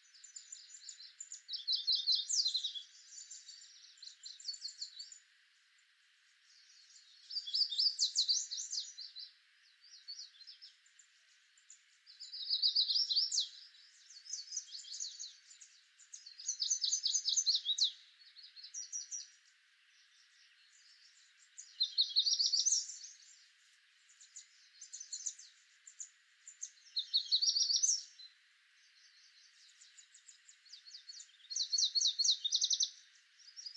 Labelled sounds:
American Yellow Warbler (Setophaga aestiva)